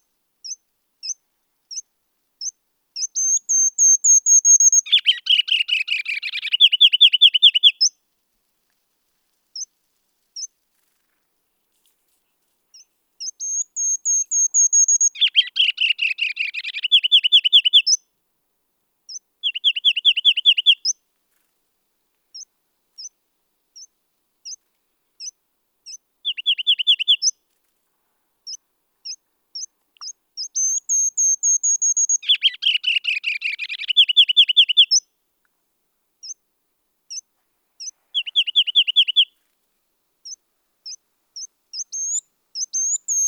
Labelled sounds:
Ruby-crowned Kinglet (Corthylio calendula)